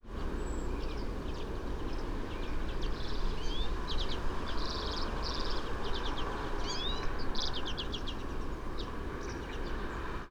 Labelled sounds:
Lesser Redpoll (Acanthis cabaret)
- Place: Knockabbey, Louth, County Louth, Ireland
- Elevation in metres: 40
- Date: 2023-01-29 12:00